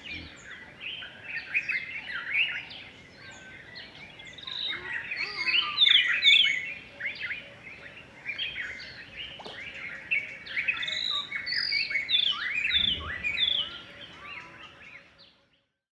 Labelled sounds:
White-browed Robin-Chat (Cossypha heuglini)
- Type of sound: song